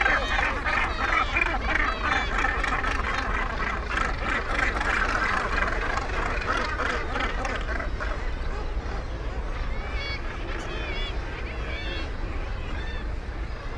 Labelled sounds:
Northern Gannet (Morus bassanus)
- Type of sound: call